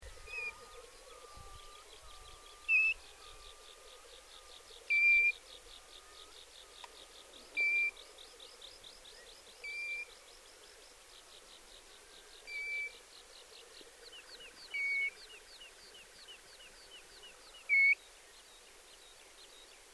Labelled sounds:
European Golden Plover (Pluvialis apricaria)
- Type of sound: call
- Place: Sokas, Latvia
- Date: 2010-05-03 07:00
- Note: call alarm in the flight